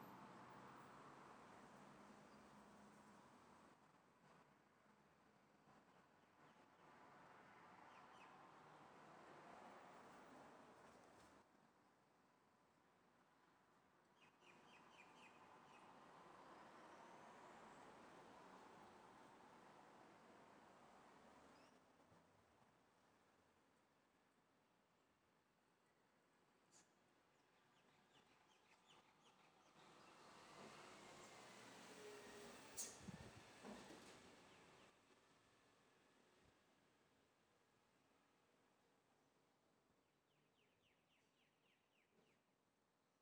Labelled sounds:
Common Myna (Acridotheres tristis)
- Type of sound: song